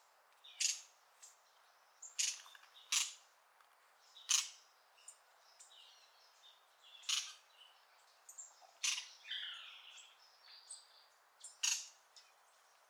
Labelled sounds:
Lineated Foliage-gleaner (Syndactyla subalaris)
- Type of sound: call
- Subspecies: subalaris
- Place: Mindo (near San Carlos), Cantón San Miguel de Los Bancos, Pichincha, Ecuador
- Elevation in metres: 1500
- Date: 2023-08-21 09:00